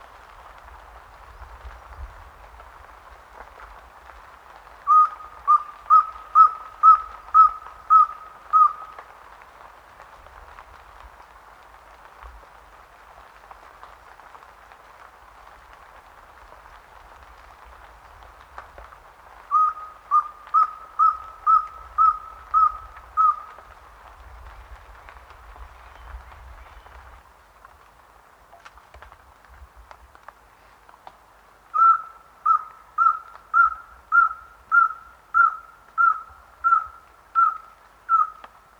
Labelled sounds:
Pale-billed Antpitta (Grallaria carrikeri)
- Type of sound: song